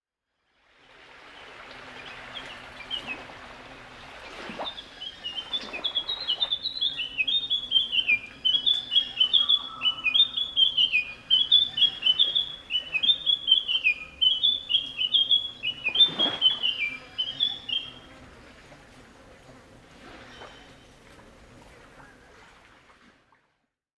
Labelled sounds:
Large-billed Gerygone (Gerygone magnirostris)
- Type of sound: song
- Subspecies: conspicillata
- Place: near Marandan Weser, Batanta, Indonesia
- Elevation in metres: 30
- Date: 2019-08-26 08:30